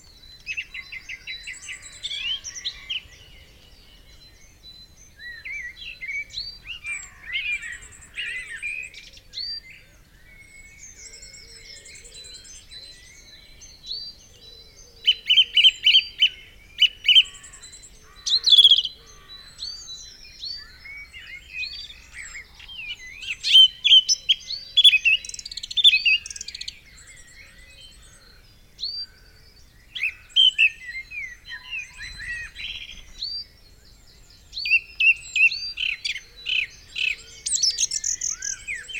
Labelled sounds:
Song Thrush (Turdus philomelos)
- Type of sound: song